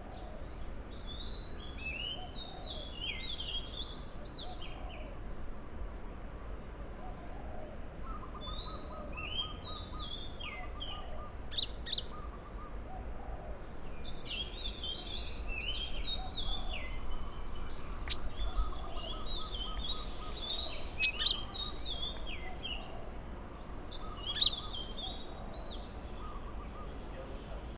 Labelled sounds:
Brown-throated Sunbird (Anthreptes malacensis)
- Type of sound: call